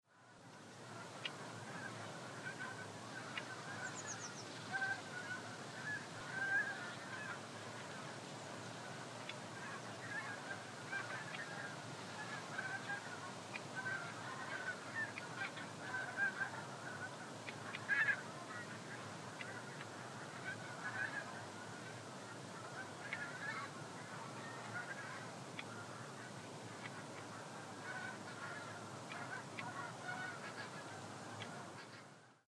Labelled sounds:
Bluethroat (Luscinia svecica)
- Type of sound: call
- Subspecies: svecica
- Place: Hjälstaviken, Uppland, Sweden
- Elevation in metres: 50
- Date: 2012-09-19